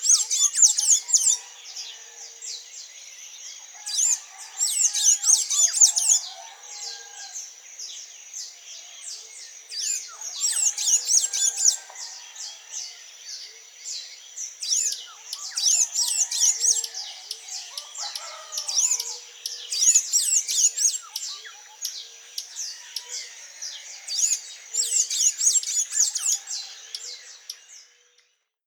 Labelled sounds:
Blue-grey Tanager (Thraupis episcopus)
- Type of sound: song